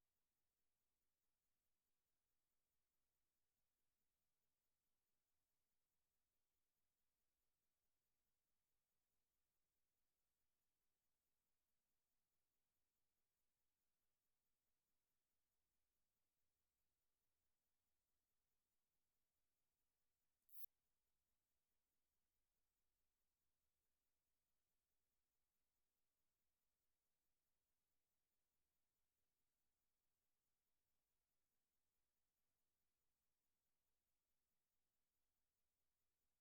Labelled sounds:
Badajoz Saddle Bush-cricket (Ephippigerida laserena)
- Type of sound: calling song